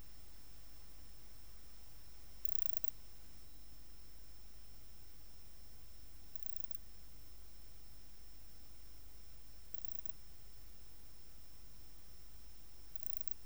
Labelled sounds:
Arnobia ocellata
- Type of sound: calling song